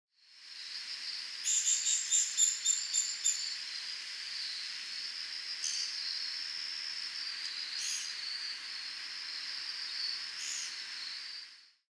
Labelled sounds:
Japanese Pygmy Woodpecker (Yungipicus kizuki)
- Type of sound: call
- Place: Amami forest, south-east part of Amami, Japan
- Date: 2015-05-30 9:00